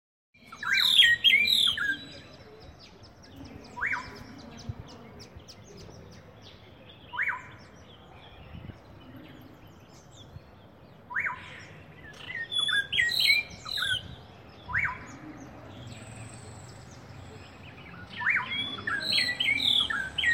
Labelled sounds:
White-browed Robin-Chat (Cossypha heuglini)
- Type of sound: song
- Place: Kisumu, Kisumu County, Kenya
- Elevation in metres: 1200
- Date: 2017-07-16 07:21
- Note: A pair of them on a tree by the roadside